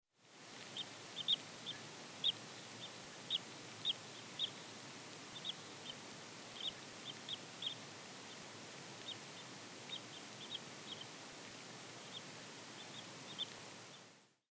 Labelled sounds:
Parrot Crossbill (Loxia pytyopsittacus)
- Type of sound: flight call
- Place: Sweden Oskarsborg, Östervåla area, Uppland, Sweden
- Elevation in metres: 60
- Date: 2013-02-23 15:00